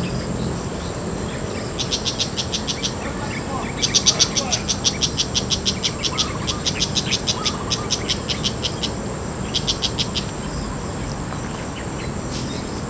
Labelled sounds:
Brown Shrike (Lanius cristatus)
- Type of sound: call